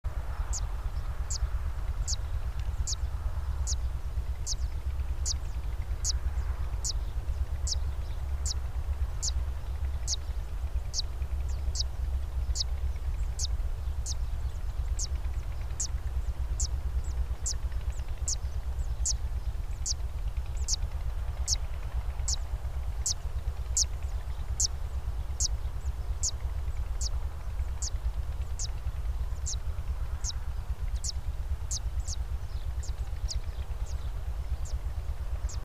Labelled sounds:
Zitting Cisticola (Cisticola juncidis)
- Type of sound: song
- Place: sidi moussa-oualidia, el jadida, marruecos, Morocco
- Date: 2017-06-19